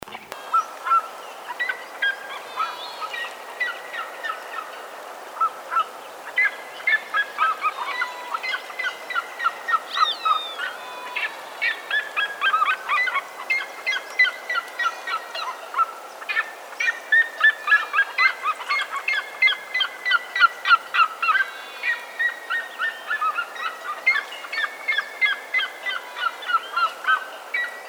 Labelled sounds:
Red-legged Seriema (Cariama cristata)
- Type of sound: duet, song
- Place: Fazenda Toureiro, Jeremoabo, Bahia, Brazil
- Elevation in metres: 320
- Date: 2001-11-18 07:08
- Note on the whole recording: farmland in caatinga